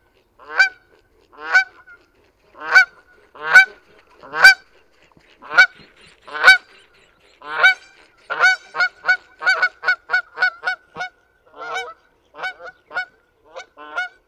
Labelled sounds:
Canada Goose (Branta canadensis)
- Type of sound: flight call